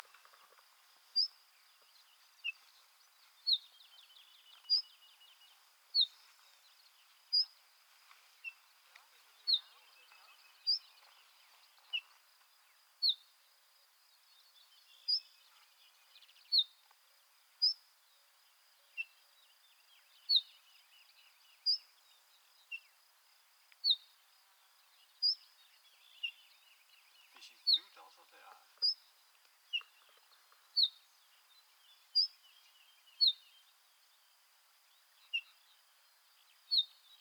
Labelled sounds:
Ortolan Bunting (Emberiza hortulana)
- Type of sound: call
- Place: Arrondissement de Florac (near Hures-la-Parade), Lozère, Occitanie, France
- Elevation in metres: 950
- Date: 2022-05-17 08:30